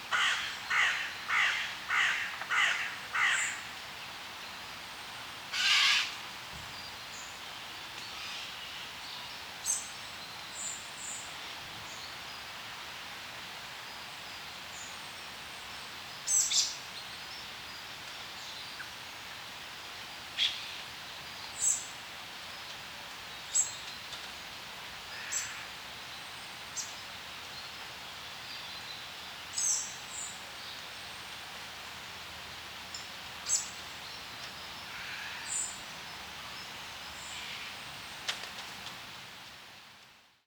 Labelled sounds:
Common Blackbird (Turdus merula)